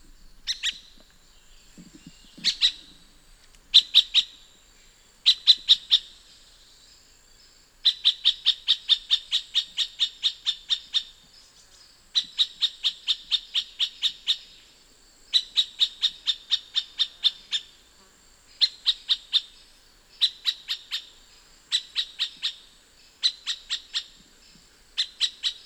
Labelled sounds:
Great Spotted Woodpecker (Dendrocopos major)
- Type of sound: call
- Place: Bossay-sur-Claise, Indre-et-Loire, Centre-Val de Loire, France
- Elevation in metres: 130
- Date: 2017-06-18 20:40